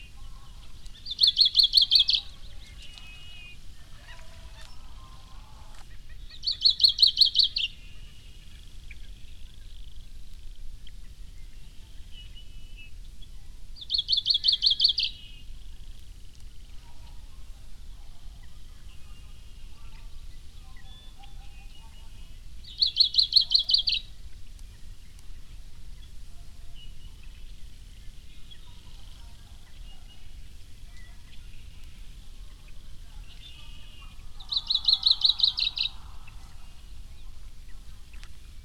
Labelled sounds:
Black-polled Yellowthroat (Geothlypis speciosa)
- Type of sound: song
- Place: Almoloya marshes, México, Mexico
- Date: 2003-04-18 12:30
- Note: ID certainty 100%. (Archiv. tape 169 side A track 45 seq. B)